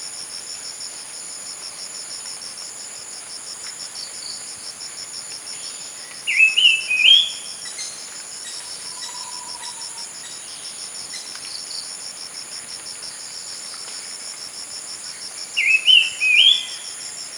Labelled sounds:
White-chested Babbler (Pellorneum rostratum)
- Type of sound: song